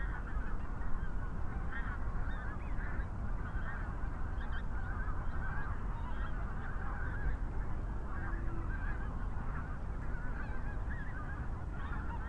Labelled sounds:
Pink-footed Goose (Anser brachyrhynchus)